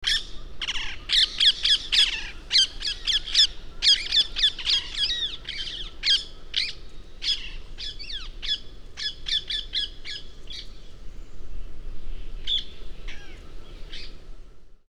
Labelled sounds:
Rose-ringed Parakeet (Psittacula krameri)
- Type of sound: call
- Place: Foundiougne, Fatick, Senegal
- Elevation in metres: 0
- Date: 2007-01-28 18:00